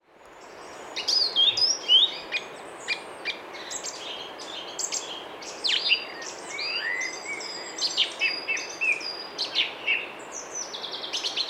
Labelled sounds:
Song Thrush (Turdus philomelos)
- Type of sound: duet, song
- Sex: male
- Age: adult
- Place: Arrondissement de Gap (near Ancelle), Hautes-Alpes, Provence-Alpes-Côte d'Azur, France
- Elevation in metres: 1500
- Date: 2023-06-06 16:30